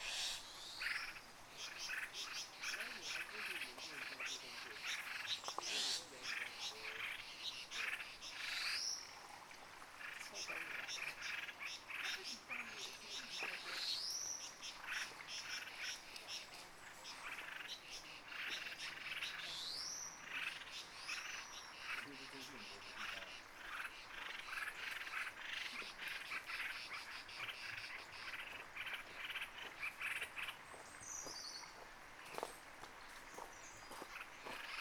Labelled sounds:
Rusty Laughingthrush (Pterorhinus poecilorhynchus)
- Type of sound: call